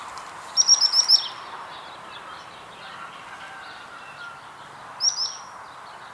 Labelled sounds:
Common Sandpiper (Actitis hypoleucos)
- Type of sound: call, flight call
- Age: adult
- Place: Therwil, Arlesheim, Basel-Landschaft, Switzerland
- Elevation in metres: 300
- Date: 2023-05-03 06:42
- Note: migrant resting on a small pool